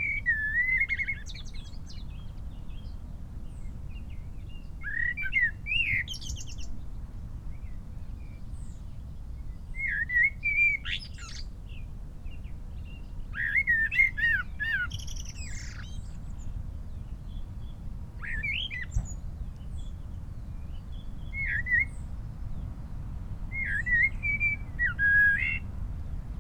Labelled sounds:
Common Blackbird (Turdus merula)
- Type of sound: song